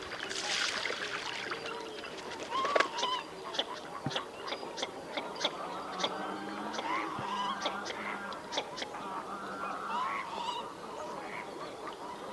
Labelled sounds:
Northern Shoveler (Spatula clypeata)